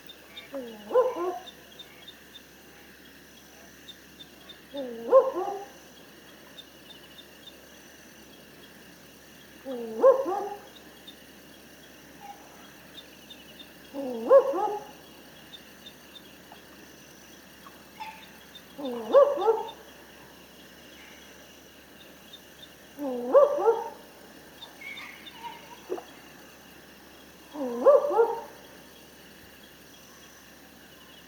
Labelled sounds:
Barking Owl (Ninox connivens)
- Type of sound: song